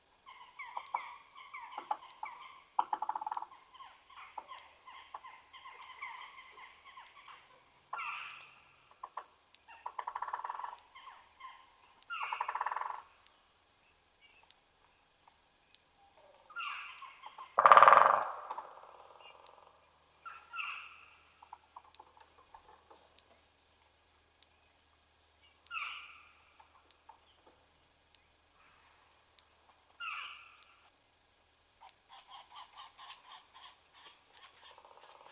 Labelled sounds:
Great Spotted Woodpecker (Dendrocopos major)